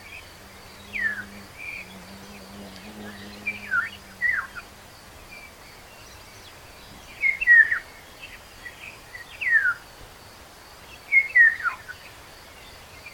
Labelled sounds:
Eurasian Golden Oriole (Oriolus oriolus)
- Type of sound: song